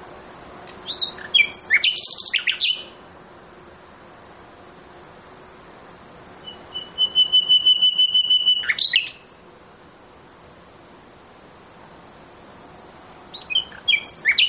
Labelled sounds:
Common Nightingale (Luscinia megarhynchos)
- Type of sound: song